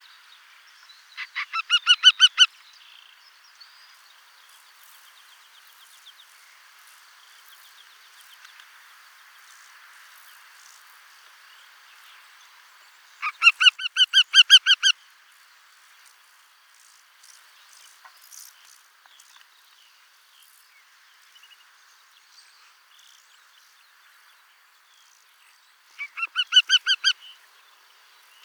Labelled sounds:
Eurasian Wryneck (Jynx torquilla)
- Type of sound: song
- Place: Comuna Jurilovca, Județul Tulcea, Romania
- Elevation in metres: 70
- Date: 2014-06-24 17:30